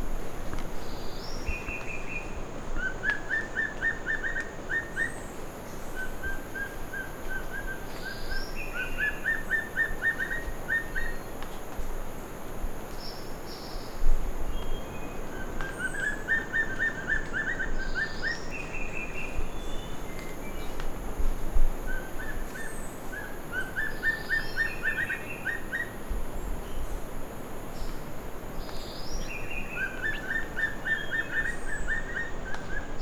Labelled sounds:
Wing-barred Piprites (Piprites chloris)
- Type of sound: song